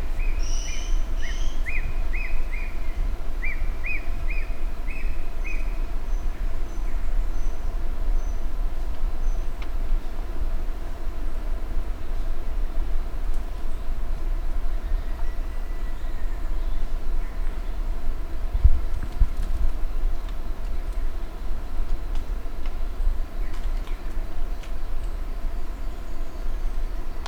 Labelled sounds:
Ornate Hawk-Eagle (Spizaetus ornatus)
- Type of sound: song